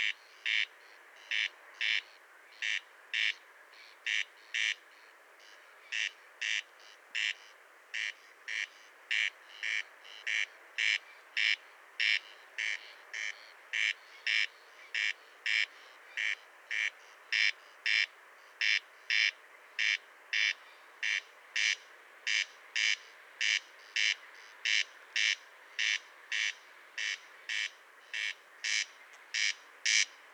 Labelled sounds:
Corn Crake (Crex crex)
- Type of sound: song